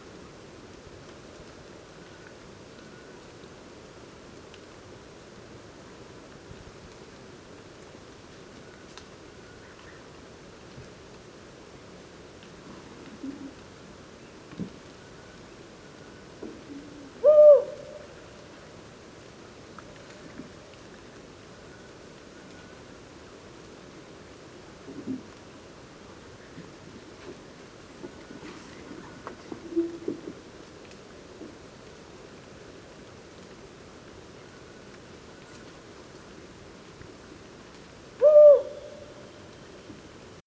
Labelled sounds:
Tawny Owl (Strix aluco)
- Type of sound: call